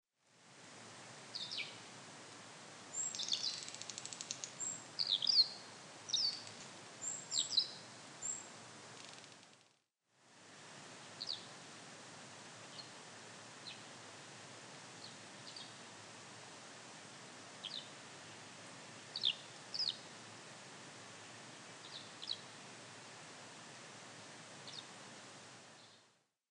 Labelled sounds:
Eurasian Skylark (Alauda arvensis)
- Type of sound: flight call
- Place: Rötmyran, Östervåla area, Uppland, Sweden
- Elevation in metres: 80
- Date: 2014-03-11 08:50